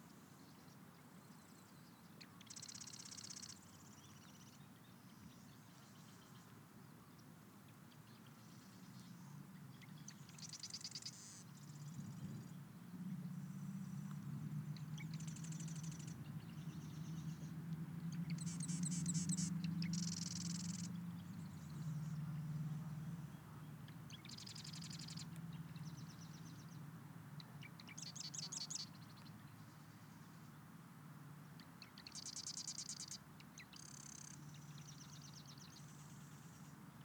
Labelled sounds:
Marsh Wren (Cistothorus palustris)
- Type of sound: song